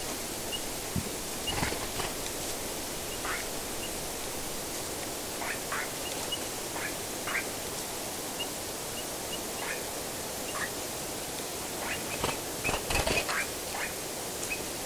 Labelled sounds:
Siberian Jay (Perisoreus infaustus)
- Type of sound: call